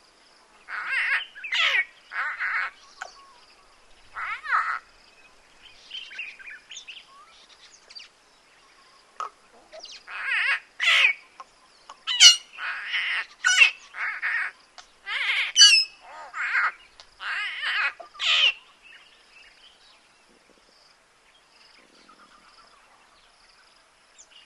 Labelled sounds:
Splendid Starling (Lamprotornis splendidus)
- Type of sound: song